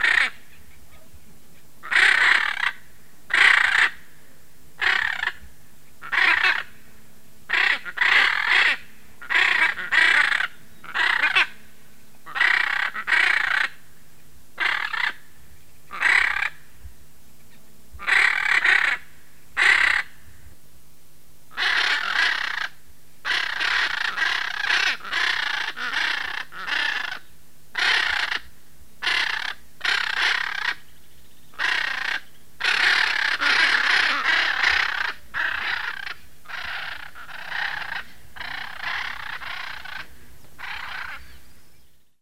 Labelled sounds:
Hyacinth Macaw (Anodorhynchus hyacinthinus)
- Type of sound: call